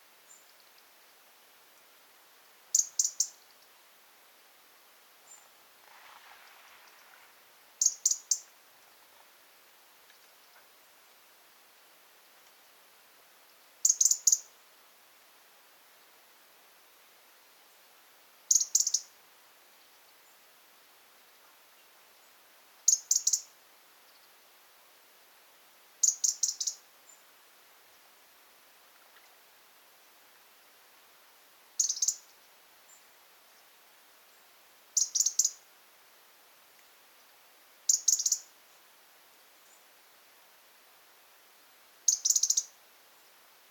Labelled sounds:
European Robin (Erithacus rubecula)
- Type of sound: call